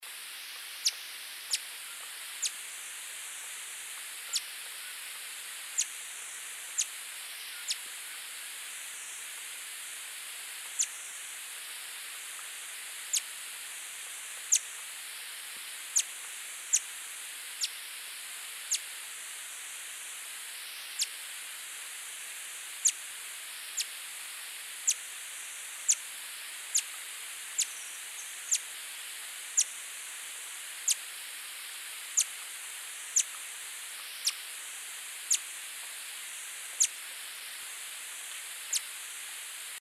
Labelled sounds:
Green-throated Mango (Anthracothorax viridigula)
- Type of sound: flight call
- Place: Rio Curiaú, Macapá, Amapá, Brazil
- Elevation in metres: 15
- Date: 1996-11-18 7:52
- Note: DCB 124-13c, female plumage